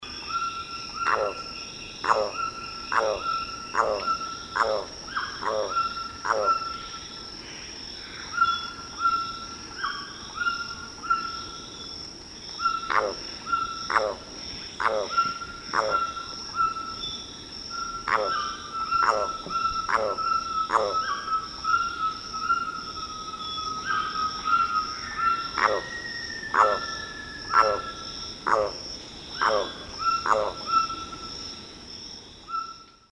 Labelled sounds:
Golden-collared Toucanet (Selenidera reinwardtii)
- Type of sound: Song
- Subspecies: langsdorffii
- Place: Reserva Extrativista Alto Juruá. Pedra Pintada, Brazil
- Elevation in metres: 230
- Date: 1999-09-16 11:11